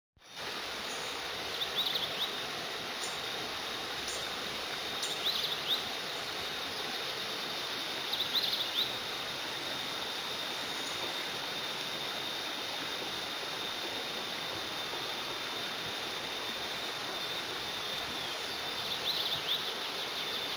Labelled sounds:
Rufous-naped Greenlet (Pachysylvia semibrunnea)
- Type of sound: song
- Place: Armenia, Quindio, Colombia
- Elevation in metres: 1500
- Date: 2018-08-23 07:00